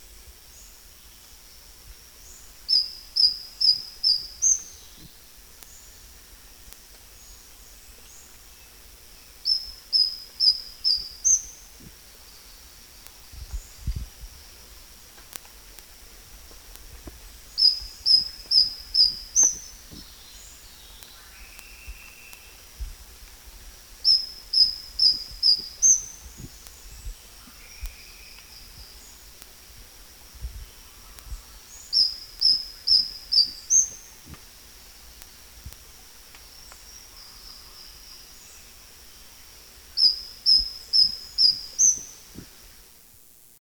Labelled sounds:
Esmeraldas Antbird (Sipia nigricauda)
- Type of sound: song